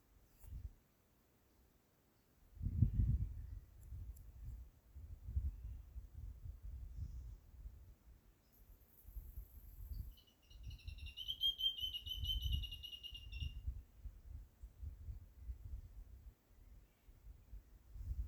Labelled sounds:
Eurasian Blackcap (Sylvia atricapilla)
- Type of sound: song